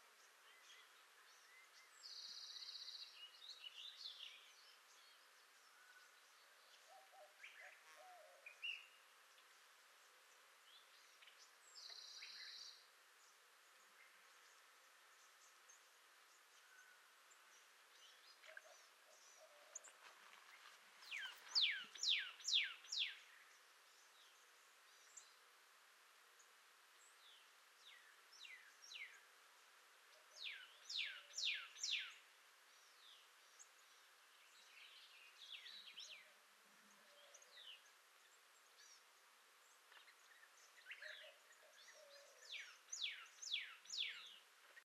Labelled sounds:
Northern Cardinal (Cardinalis cardinalis)